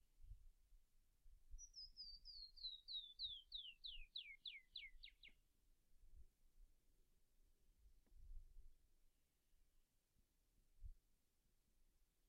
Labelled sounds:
Canyon Wren (Catherpes mexicanus)
- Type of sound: song
- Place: Patterson, Stanislaus County, California, United States
- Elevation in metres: 180
- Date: 2015-05-18 08:40